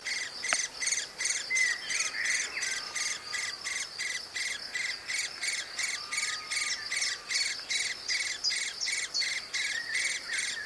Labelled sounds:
Great Spotted Woodpecker (Dendrocopos major)
- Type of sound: begging call, call
- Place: Sanxay, Vienne, Poitou-Charentes, France
- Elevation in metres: 130
- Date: 2013-05-27 15:30